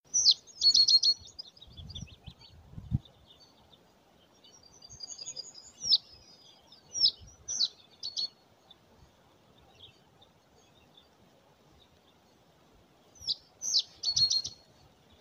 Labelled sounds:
Common Reed Bunting (Emberiza schoeniclus)
- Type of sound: song
- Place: Stormarn (near Zarpen), Schleswig-Holstein, Germany
- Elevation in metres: 20
- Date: 2023-06-29 10:00